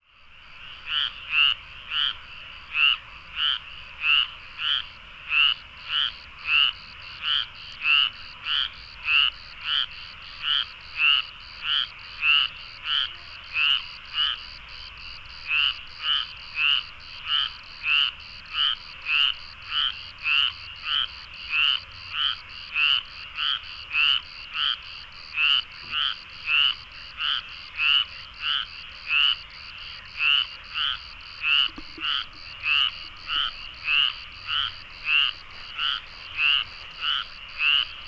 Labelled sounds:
Mediterranean Tree Frog (Hyla meridionalis)
- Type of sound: advertisement call
- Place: Arrondissement d'Arles (near Arles), Bouches-du-Rhone, Provence-Alpes-Côte d'Azur, France
- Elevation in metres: 0
- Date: 2001-06-25 21:30